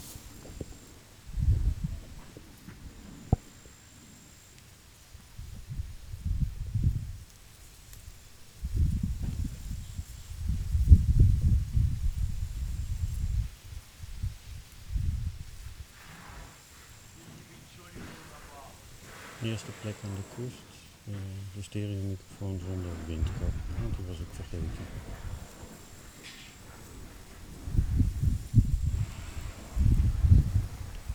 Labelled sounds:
Pteronemobius heydenii
- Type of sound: calling song
- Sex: male
- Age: adult
- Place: (Basilicata) Lido di Policoro, C. Regionale Bosco Pantano, loc 1, Italy
- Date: 2010-06-15 11:03